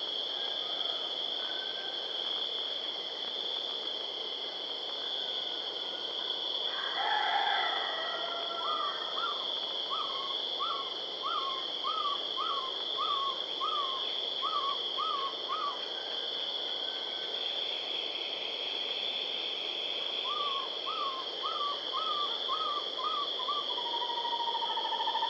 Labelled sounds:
Asian Barred Owlet (Glaucidium cuculoides)
- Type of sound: song